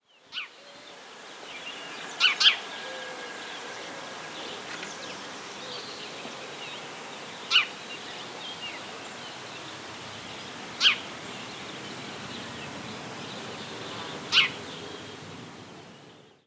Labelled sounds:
House Sparrow (Passer domesticus)
- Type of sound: song
- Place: Sceautres, Ardèche, Auvergne-Rhône-Alpes, France
- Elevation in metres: 480
- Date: 2021-03-06 16:00
- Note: MixPre 3 II / SennheiserME66-K6 ; High Pass Filter 800Hz 6db